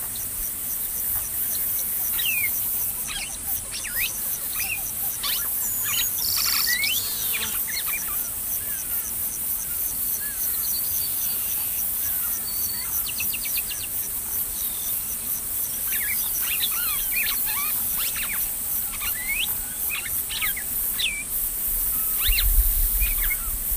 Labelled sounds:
Red-crested Cardinal (Paroaria coronata)
- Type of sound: song